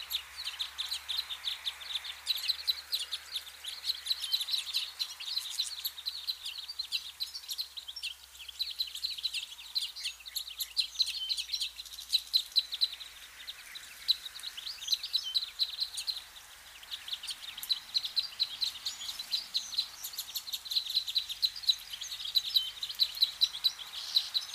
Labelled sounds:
Red Crossbill (Loxia curvirostra)